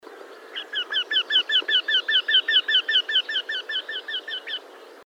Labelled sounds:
Eurasian Wryneck (Jynx torquilla)
- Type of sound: song
- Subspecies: torquilla
- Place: Mookerhei, Mook en Middelaar, Limburg, Netherlands
- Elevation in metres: 40
- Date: 2020-05-21 20:30